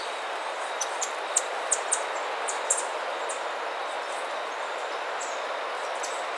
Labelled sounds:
Beryl-spangled Tanager (Tangara nigroviridis)
- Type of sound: flight call
- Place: Reserva Forestal el Palmar - cerca a la Casa, Corregimiento de Juntas, Ibagué, Tolima, Colombia
- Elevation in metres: 2100
- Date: 2020-08-26 08:00